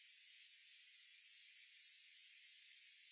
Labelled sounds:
European Robin (Erithacus rubecula)
- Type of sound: flight call
- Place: Lekkerkerk, Nederlek, Zuid-Holland, Netherlands
- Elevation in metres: -2
- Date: 2019-09-21 02:31